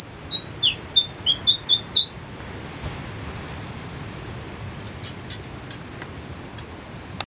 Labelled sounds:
Olive Sunbird (Cyanomitra olivacea)
- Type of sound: song
- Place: Cebe, South Africa
- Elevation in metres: 10
- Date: 2015-06-27 08:30
- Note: Song and calls given by an adult from indigenous bush